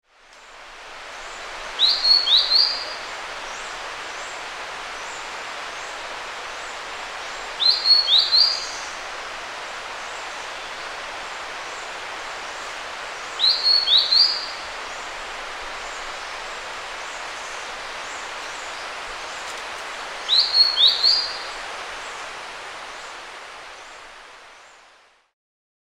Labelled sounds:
Grey-headed Canary-flycatcher (Culicicapa ceylonensis)
- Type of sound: song
- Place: Gunung Halimun National Park, Java, Indonesia
- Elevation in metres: 850